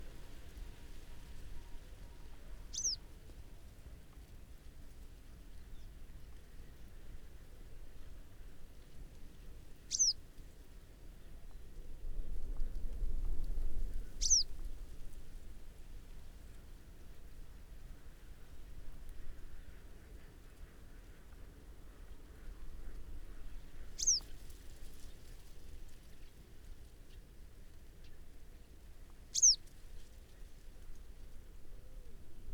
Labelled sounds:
Western Yellow Wagtail (Motacilla flava)
- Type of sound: call, flight call
- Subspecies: flavissima
- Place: Ryedale District (near West Lutton), North Yorkshire, England, United Kingdom
- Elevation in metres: 110
- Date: 2020-07-29 06:32